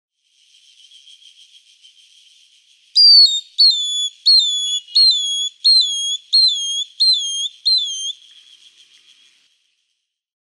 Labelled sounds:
Long-tailed Broadbill (Psarisomus dalhousiae)
- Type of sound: song
- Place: Sattal, Nainital, Uttarakhand, India
- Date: 2019-04-13 16:00